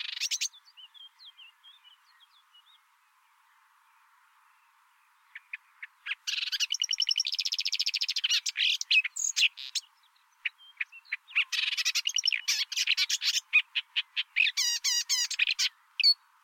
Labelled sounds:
Marsh Warbler (Acrocephalus palustris)
- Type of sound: song